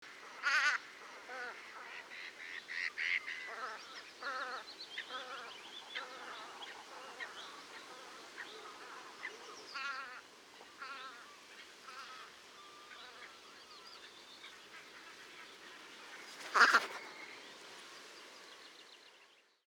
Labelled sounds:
Velvet Scoter (Melanitta fusca)
- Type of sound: flight call, song
- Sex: female
- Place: Stora Karlsö, Gotland, Sweden
- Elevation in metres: 30
- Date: 2019-06-05 05:12